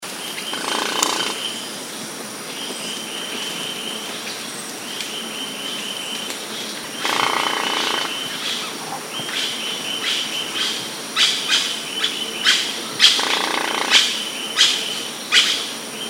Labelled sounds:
Little Woodpecker (Veniliornis passerinus)
- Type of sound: drumming
- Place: Ilha Anavilhanas, west of Manaus, Brazil
- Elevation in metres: 20
- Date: 2006-01-26 12:15